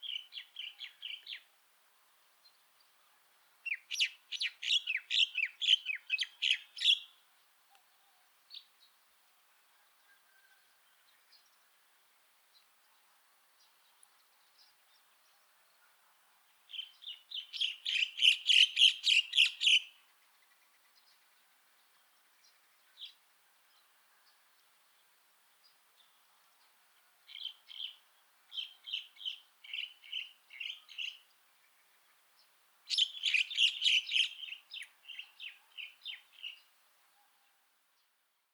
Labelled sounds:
Great Myna (Acridotheres grandis)
- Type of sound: song